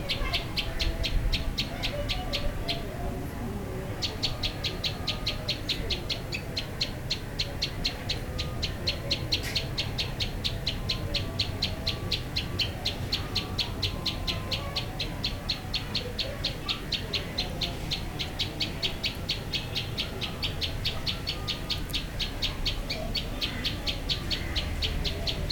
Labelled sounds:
Common Tailorbird (Orthotomus sutorius)